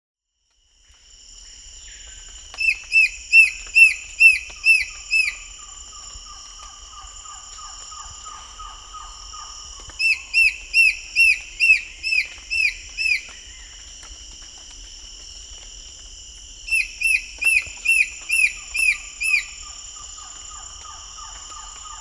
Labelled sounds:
Black-headed Antbird (Percnostola rufifrons)
- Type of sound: song
- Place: Bagne des Ananmites - Montsinery - Tonnegrande, French Guiana
- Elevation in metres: 0
- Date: 2010-05-06 07:25